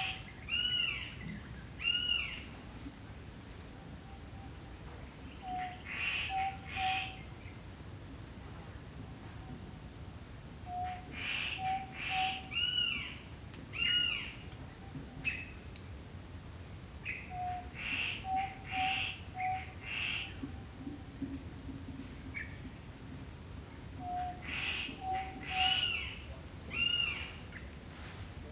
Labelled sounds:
Fluffy-backed Tit-Babbler (Macronus ptilosus)